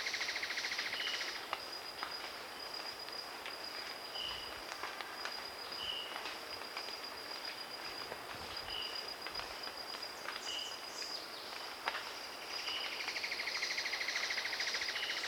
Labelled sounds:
Alagoas Foliage-gleaner (Philydor novaesi)